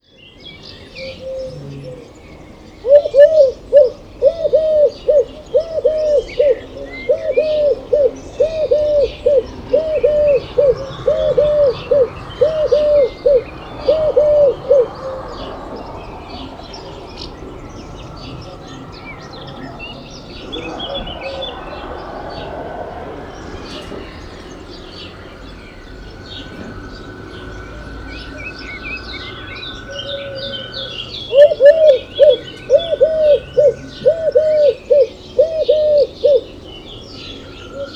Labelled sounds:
Eurasian Collared Dove (Streptopelia decaocto)
- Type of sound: song
- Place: LIPU Massaciuccoli (near Massaciuccoli), Provincia di Lucca, Toscana, Italy
- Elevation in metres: 0
- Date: 2019-05-11 12:51